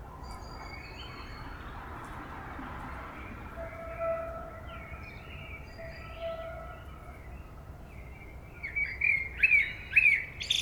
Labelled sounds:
Common Blackbird (Turdus merula)
- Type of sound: song